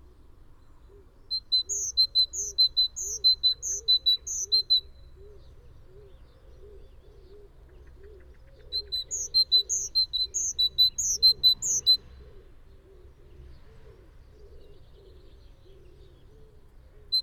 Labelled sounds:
Great Tit (Parus major)
- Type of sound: call